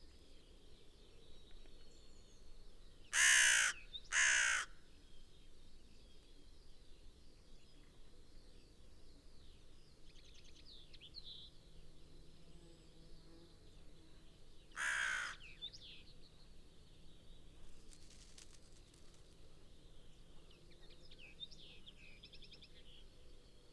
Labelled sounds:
Carrion Crow (Corvus corone)